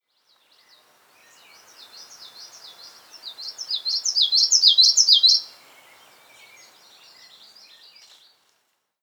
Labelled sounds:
Common Yellowthroat (Geothlypis trichas)
- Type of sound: song
- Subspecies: trichas
- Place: Nelson Lake Marsh Reserve, Kane County, Illinois, United States
- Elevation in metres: 220
- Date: 2017-06-13 13:07